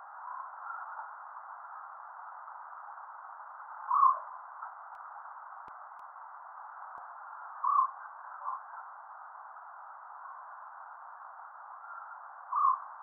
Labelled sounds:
African Scops Owl (Otus senegalensis)
- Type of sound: song